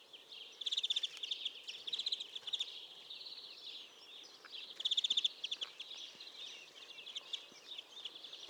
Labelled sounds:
European Greenfinch (Chloris chloris)
- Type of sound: flight call
- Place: La Chaux-du-Dombief, Jura, Bourgogne-Franche-Comté, France
- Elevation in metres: 1000
- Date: 2021-04-17 07:30